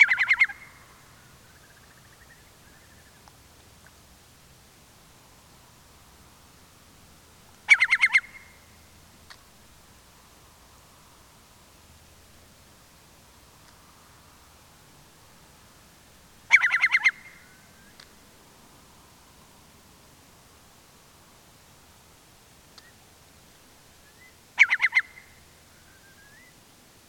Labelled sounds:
Eurasian Curlew (Numenius arquata)